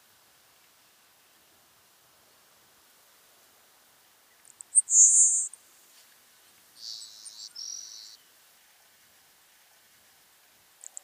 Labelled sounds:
LeConte's Sparrow (Ammospiza leconteii)
- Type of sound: song